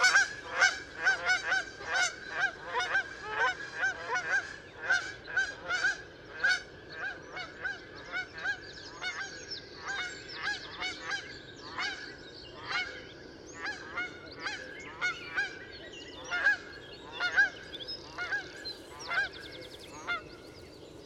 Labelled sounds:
Canada Goose (Branta canadensis)